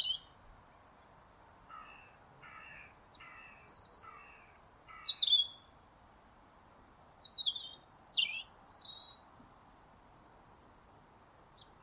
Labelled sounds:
European Robin (Erithacus rubecula)
- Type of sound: song